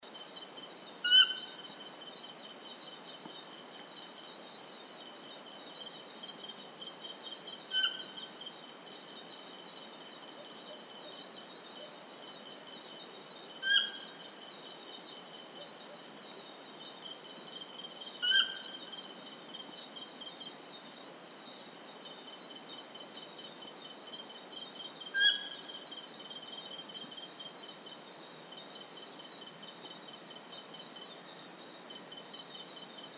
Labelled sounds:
Stygian Owl (Asio stygius)
- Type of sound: call
- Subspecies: stygius
- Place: Vale das Taquaras, RJ, Brazil
- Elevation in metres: 1000
- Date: 2009-07-13 18:18
- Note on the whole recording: Response to playback of XC38072. Photo of the same bird: